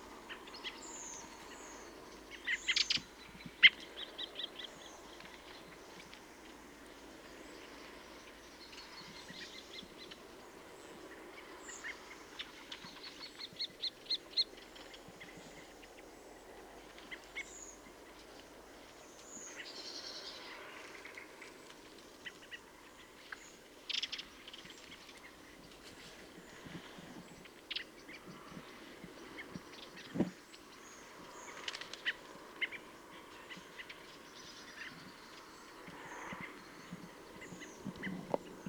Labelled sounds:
Common Kestrel (Falco tinnunculus)
- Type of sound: flight call